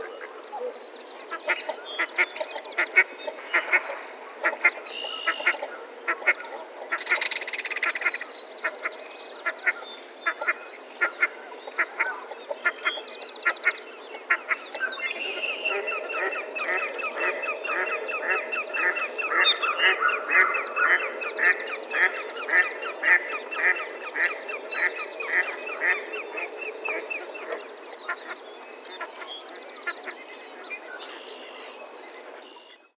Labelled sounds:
Mallard (Anas platyrhynchos)